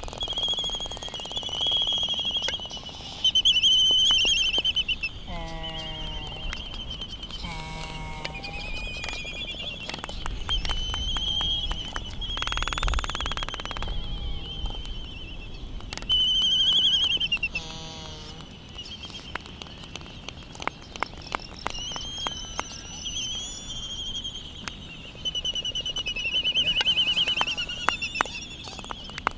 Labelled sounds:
Laysan Albatross (Phoebastria immutabilis)